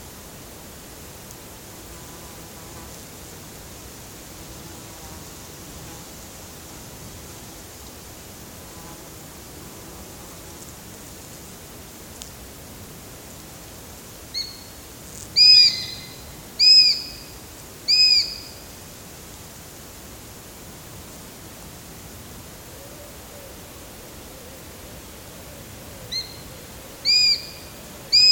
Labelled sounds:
Eurasian Sparrowhawk (Accipiter nisus)